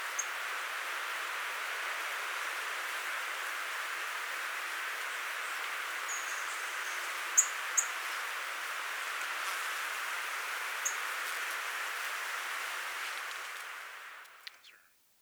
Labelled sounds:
Tennessee Warbler (Leiothlypis peregrina)